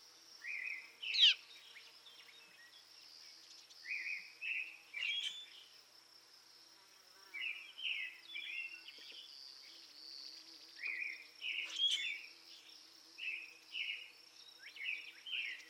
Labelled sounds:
American Cliff Swallow (Petrochelidon pyrrhonota)
- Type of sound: call